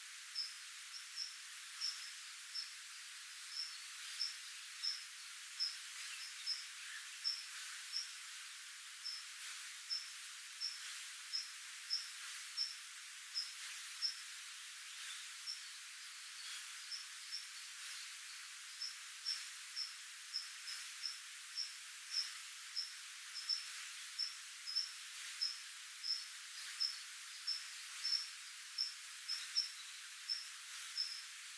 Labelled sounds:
Black Redstart (Phoenicurus ochruros)
- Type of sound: alarm call